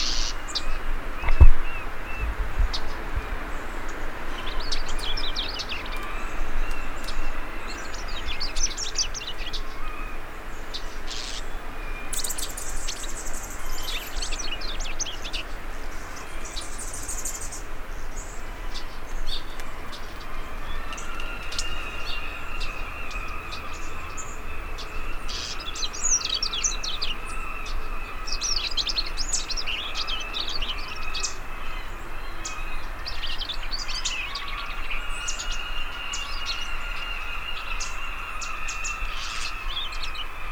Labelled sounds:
Bewick's Wren (Thryomanes bewickii)